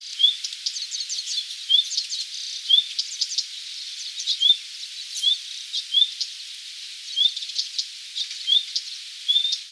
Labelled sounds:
Common Redstart (Phoenicurus phoenicurus)
- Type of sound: alarm call
- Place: Gemeinde Sölden, Imst, Tirol, Austria
- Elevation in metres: 1900
- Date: 2017-07-04 08:00